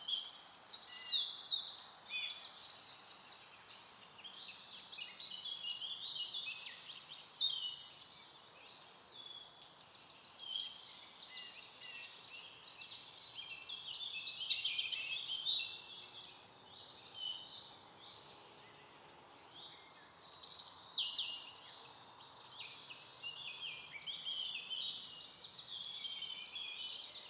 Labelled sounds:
Collared Flycatcher (Ficedula albicollis)